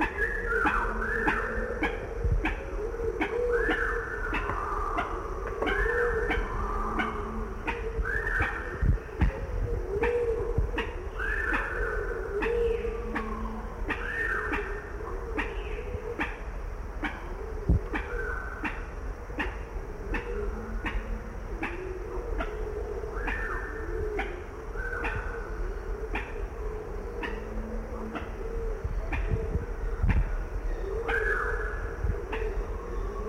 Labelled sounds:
Red-necked Crake (Rallina tricolor)
- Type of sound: call
- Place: Talaud, Indonesia
- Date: 1996-08-21
- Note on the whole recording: Tentative ID since this species is not known from the island. But in appearance most similar to this species. Previously published on AVoCet as AV5175. Certainty: 100%. ID determined by: possibly a new species of crake to science seen and along the understorey in a streamcourse in primary forest. Two birds were seen, 1 had a chestnut head and breast, the entire head, the other the head was slightly more orangey, both had red eyes and slaty blackish body; leg color not determined, no barring seen on the underparts but I couldn't be completely sure what color the undertail coverts were. Bill short, crake-like, green with slightly darker base to the upper mandible.. GPS: estimate from Google Earth. Habitat: understorey along a streamcourse in primary forest